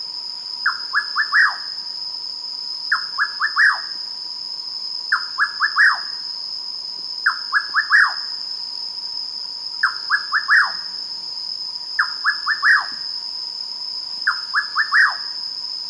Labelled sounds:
Rufous Nightjar (Antrostomus rufus)
- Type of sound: song
- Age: adult
- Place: Fazenda São Miguel, Itajá, Goiás, Brazil
- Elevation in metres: 550
- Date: 2023-10-20 18:52
- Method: in the hand